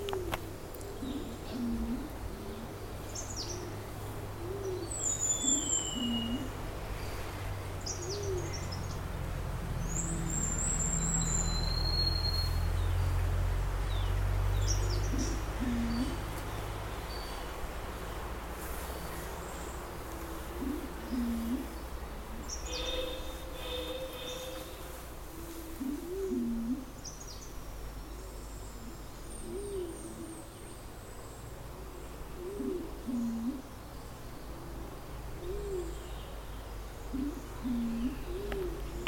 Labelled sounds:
Mountain Leaf Warbler (Phylloscopus trivirgatus)
- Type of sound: song
- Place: Mt Ijen East Java, Indonesia
- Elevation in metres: 1700
- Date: 2016-09-03 06:30